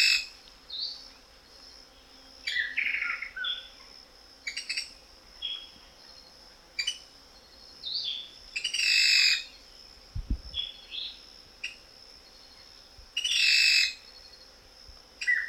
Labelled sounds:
Snethlage's Tody-Tyrant (Hemitriccus minor)